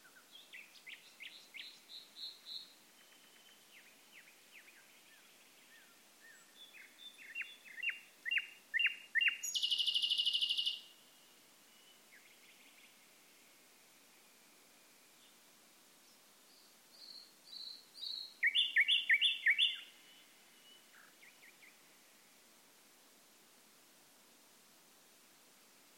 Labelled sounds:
Common Nightingale (Luscinia megarhynchos)
- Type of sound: song